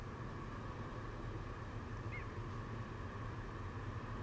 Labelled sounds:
Little Bittern (Ixobrychus minutus)
- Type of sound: nocturnal flight call
- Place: Wendlohstraße (near Hamburg), Hamburg, Germany
- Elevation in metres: 10
- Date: 2021-06-03 23:10